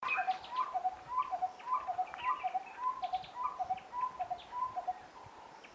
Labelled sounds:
Black-collared Barbet (Lybius torquatus)
- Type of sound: call
- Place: Cypherwater stream, Brandfort, Free State, South Africa
- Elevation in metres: 1400
- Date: 2017-09-14 17:30